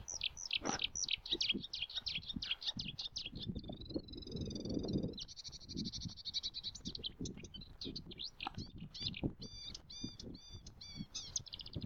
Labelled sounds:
Marsh Warbler (Acrocephalus palustris)
- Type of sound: song
- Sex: male
- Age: adult
- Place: SAFC Academy Pools, County Durham, United Kingdom
- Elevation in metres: 10
- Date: 2020-06-02 14:50